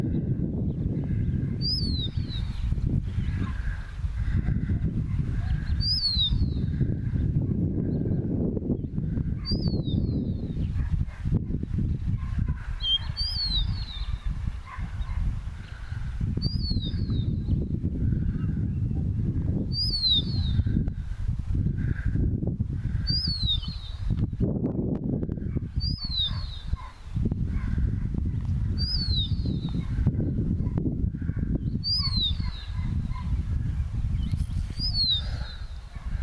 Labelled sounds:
Rufous-naped Lark (Mirafra africana)
- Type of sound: call
- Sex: male
- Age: adult
- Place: Grassland near Bultfontein rd, Bloemfontein, Free State, South Africa
- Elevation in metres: 1300
- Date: 2021-12-26 09:00